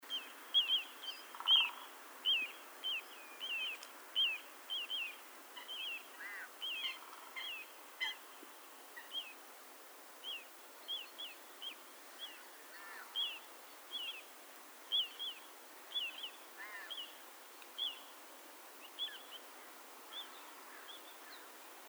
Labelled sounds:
Little Ringed Plover (Charadrius dubius)
- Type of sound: flight call
- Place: Netherlands Kristalbad, Netherlands
- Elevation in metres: 20
- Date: 2013-04-01 10:19